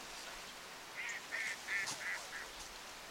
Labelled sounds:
Mallard (Anas platyrhynchos)
- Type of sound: flight call
- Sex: male
- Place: Holme Bird observatory, Kings Lynn, Norfolk United Kingdom., United Kingdom
- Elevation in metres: 0
- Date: 2020-10-23 13:33
- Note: Recorded on a Tascam DR-05X